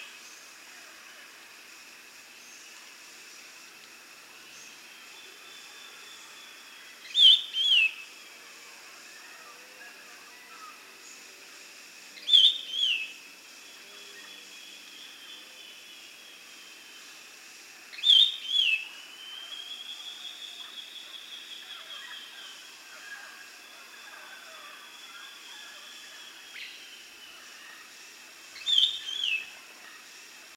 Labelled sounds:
Ringed Antpipit (Corythopis torquatus)
- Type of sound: song